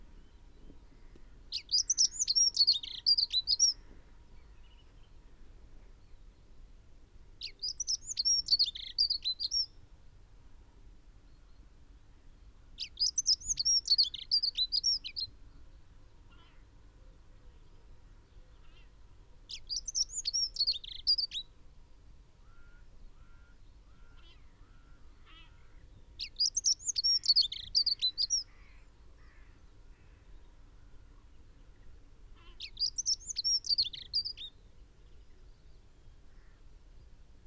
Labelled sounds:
Dunnock (Prunella modularis)
- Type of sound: song
- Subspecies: occidentalis
- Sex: male
- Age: adult
- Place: Ryedale District (near West Lutton), North Yorkshire, England, United Kingdom
- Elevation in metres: 90
- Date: 2021-02-21 08:33